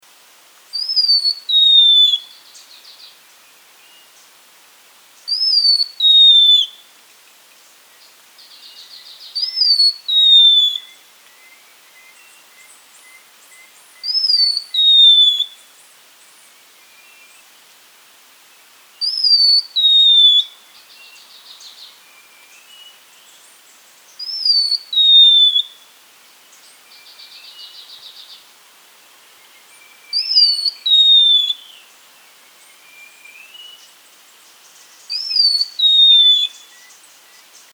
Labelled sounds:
Buff-breasted Mountain Tanager (Dubusia taeniata)
- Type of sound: song
- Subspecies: taeniata
- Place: Tapichalaca NR, Zamora Chinchipe, Ecuador
- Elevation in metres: 2600
- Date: 2018-03-31